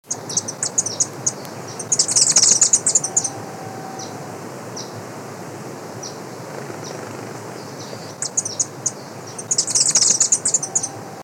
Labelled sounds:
Rust-and-yellow Tanager (Thlypopsis ruficeps)
- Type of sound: call
- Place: Cochabamba: 1 km NNW Saila Pata, Ayopaya range, Bolivia
- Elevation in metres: 3100
- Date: 1997-10-10 6:00
- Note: In bushes in a clearing. Ref: NK CLXIB 339, 342